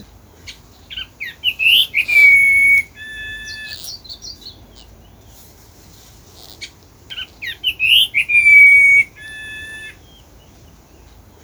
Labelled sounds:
Rufous-headed Parrotbill (Psittiparus bakeri)
- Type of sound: call
- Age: adult, juvenile
- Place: Phúc Than, Than Uyên District, Lai Chau, Vietnam
- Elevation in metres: 1000
- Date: 2020-11-26 09:33